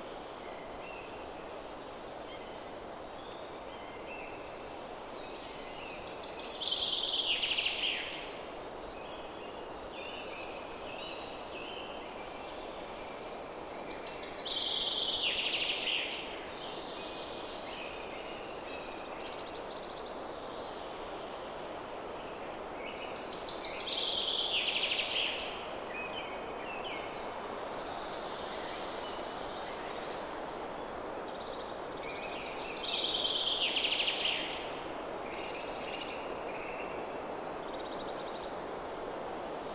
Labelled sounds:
Hazel Grouse (Tetrastes bonasia)
- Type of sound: song